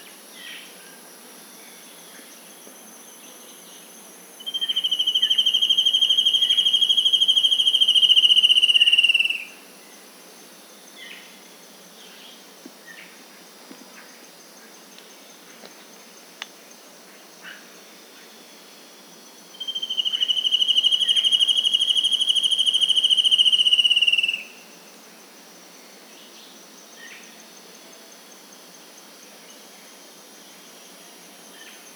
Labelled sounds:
Spot-backed Antshrike (Hypoedaleus guttatus)
- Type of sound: song